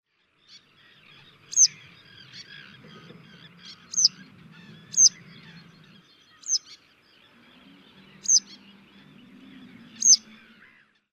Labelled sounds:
Citrine Wagtail (Motacilla citreola)
- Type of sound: call
- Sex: male
- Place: Podlaskie Voivodeship, Poland
- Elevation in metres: 140
- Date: 2015-06-09 12:30